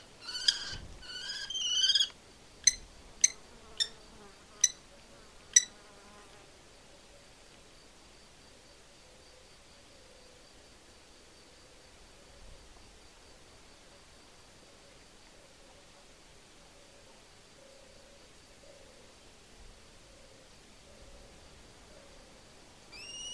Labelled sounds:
Common Kestrel (Falco tinnunculus)
- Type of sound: call